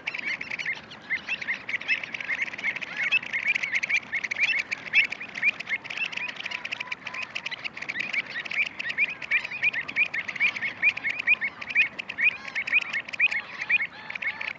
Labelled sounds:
Pied Avocet (Recurvirostra avosetta)
- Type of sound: arguing over territory